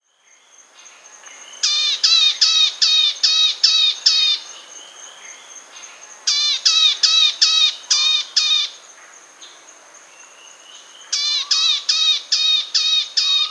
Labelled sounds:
Rufous-tailed Tailorbird (Orthotomus sericeus)
- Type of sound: call
- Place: Irawan Eco Park, Puerto Princesa, Palawan, MIMAROPA, Philippines
- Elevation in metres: 50
- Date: 2024-03-19 16:58